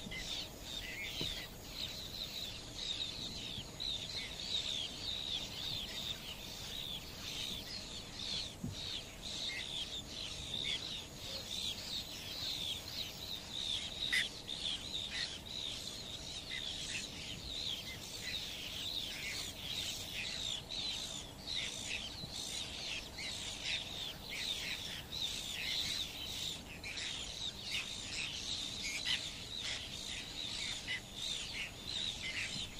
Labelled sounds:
Whiskered Tern (Chlidonias hybrida)